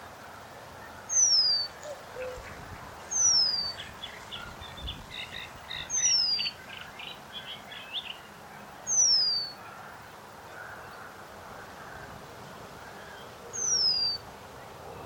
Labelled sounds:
Eurasian Penduline Tit (Remiz pendulinus)
- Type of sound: call
- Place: Amsterdam, Amsterdam, Noord-Holland, Netherlands
- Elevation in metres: 0
- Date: 1993-05-23 10:00